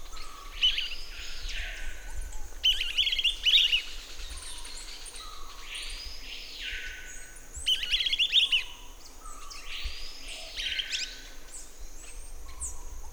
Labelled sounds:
Yellow-throated Flycatcher (Conopias parvus)
- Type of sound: song